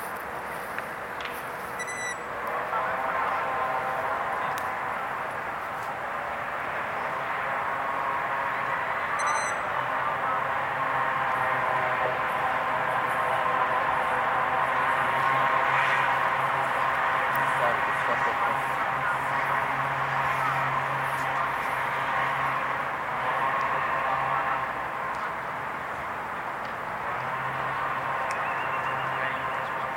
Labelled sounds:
Long-eared Owl (Asio otus)
- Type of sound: call